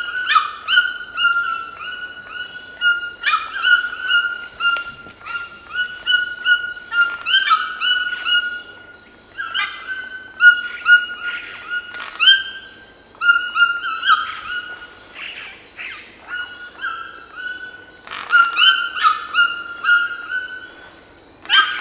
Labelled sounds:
White-throated Toucan (Ramphastos tucanus)
- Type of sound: call